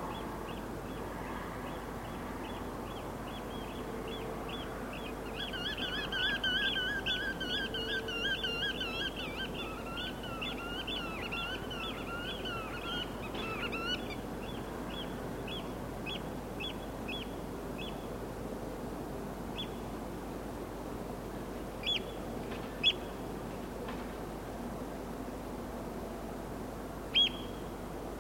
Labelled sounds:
Eurasian Oystercatcher (Haematopus ostralegus)
- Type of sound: call